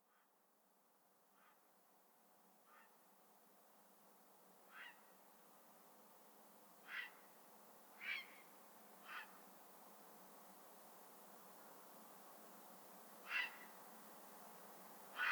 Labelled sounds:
Grey Heron (Ardea cinerea)
- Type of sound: nocturnal flight call
- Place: Ida Gerhard, Netherlands
- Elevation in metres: 10
- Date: 2022-10-12 01:52